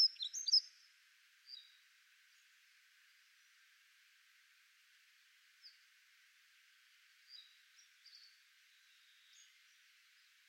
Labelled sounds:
Dunnock (Prunella modularis)
- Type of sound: song